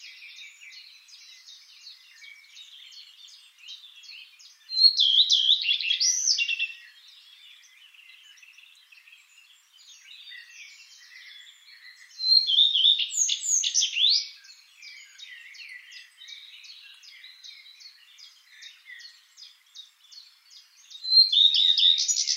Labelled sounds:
Common Redstart (Phoenicurus phoenicurus)
- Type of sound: song